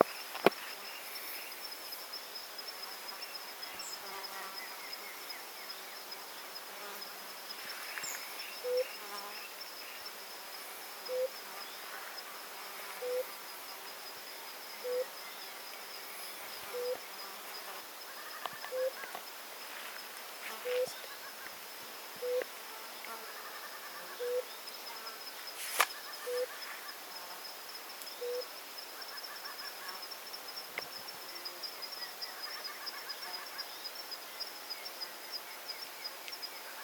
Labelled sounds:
Blue Ground Dove (Claravis pretiosa)
- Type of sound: call
- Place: Parnamirim, Pernambuco, Brazil
- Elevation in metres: 420
- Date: 2022-03-20 14:00